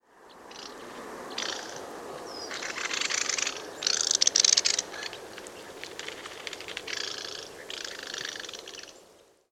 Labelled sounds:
Mistle Thrush (Turdus viscivorus)
- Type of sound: call
- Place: Coll de Pal, Bagà, Catalunya, Spain
- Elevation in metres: 1900
- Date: 2019-12-08 10:00